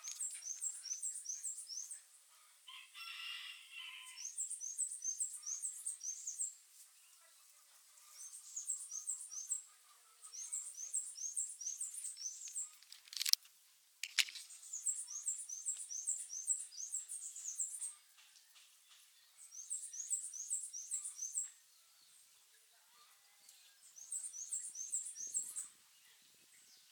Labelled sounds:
Bananaquit (Coereba flaveola)
- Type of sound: song
- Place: Colosó, Sucre, Colombia
- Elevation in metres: 150
- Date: 2017-02-21 10:00
- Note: Recording high-pass filtered. Habitat is village with scattered trees